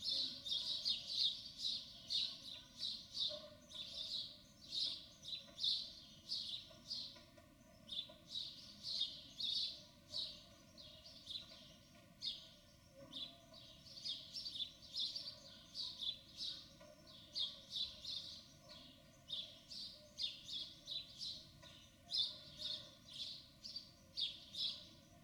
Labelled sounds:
House Sparrow (Passer domesticus)